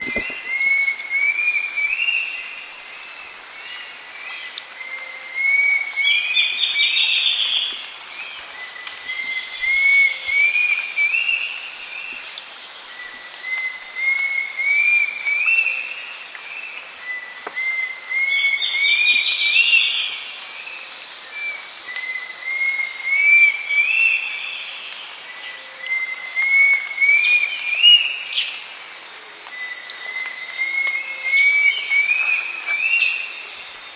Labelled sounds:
Cinnamon Attila (Attila cinnamomeus)
- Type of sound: song
- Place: Montsinéry-Tonnegrande, Rivière des Cascades, French Guiana
- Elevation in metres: 10
- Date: 2018-12-16 06:00